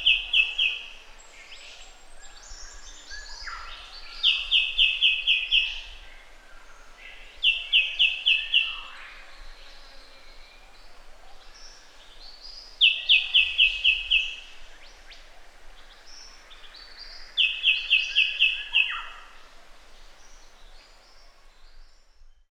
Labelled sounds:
White-throated Treecreeper (Cormobates leucophaea)
- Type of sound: song